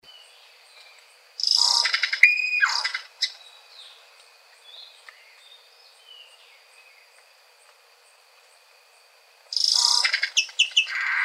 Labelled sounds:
Vogelkop Bowerbird (Amblyornis inornata)
- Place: Arfak Mountains, Vogelkop, Papua, Indonesia
- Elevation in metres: 1680
- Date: 2009-07-20 17:10
- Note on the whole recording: near the bower